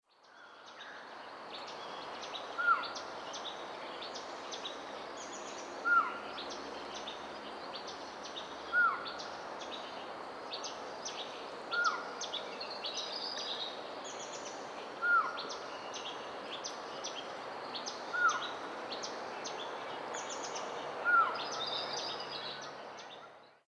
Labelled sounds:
Hornbill Friarbird (Philemon yorki)
- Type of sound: call
- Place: Cairns, Queensland, Australia
- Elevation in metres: 0
- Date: 2015-08-11 06:00